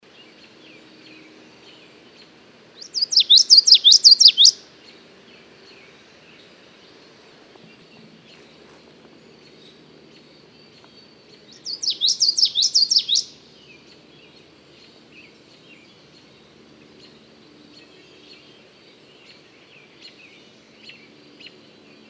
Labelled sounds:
Common Yellowthroat (Geothlypis trichas)
- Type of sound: song
- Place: Grizzly Slough, Sacramento County, California, United States
- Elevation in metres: 10
- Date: 2018-05-27 09:00